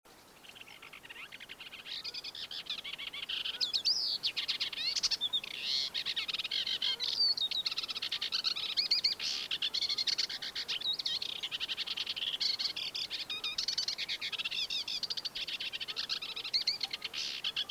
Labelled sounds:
Sykes's Warbler (Iduna rama)
- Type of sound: song
- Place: Kyzylkol Lake, Kazakhstan
- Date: 2009-05-05 10:00